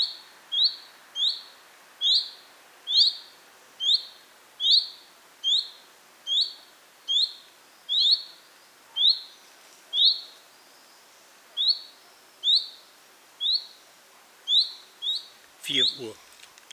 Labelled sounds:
Common Chiffchaff (Phylloscopus collybita)
- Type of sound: call